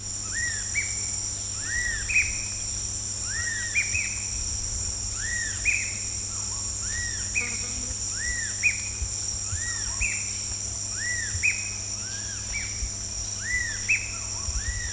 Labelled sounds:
White-rumped Sirystes (Sirystes albocinereus)
- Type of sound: call
- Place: Cocha Cashu Biological Station, Manu National Park, Peru
- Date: 2001-09-18
- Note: series of calls by two individuals. Habitat: Evergreen lowland forest, Flood plain forest. Ref: CC8B740